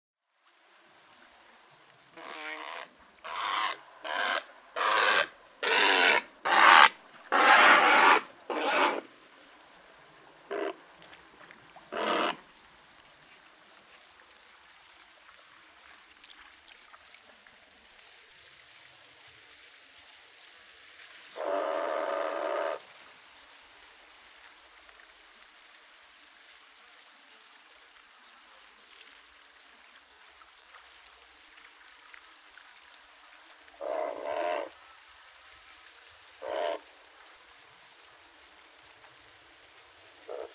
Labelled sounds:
Great Blue Heron (Ardea herodias)
- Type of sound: call, flight call
- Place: Biolab Road, Canaveral National Seashore, Brevard County, Florida, United States
- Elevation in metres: 0
- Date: 2013-08-06 11:00
- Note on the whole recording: in flight for the first 8 seconds of recording, it landing in tree by shore, perhaps it was annoyed by my nearby presence